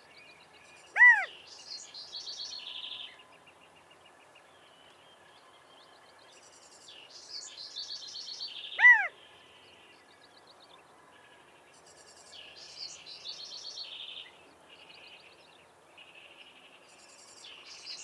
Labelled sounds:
California Quail (Callipepla californica)
- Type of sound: call